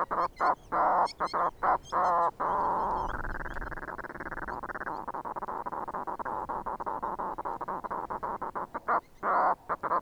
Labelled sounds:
Slender-billed Prion (Pachyptila belcheri)
- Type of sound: song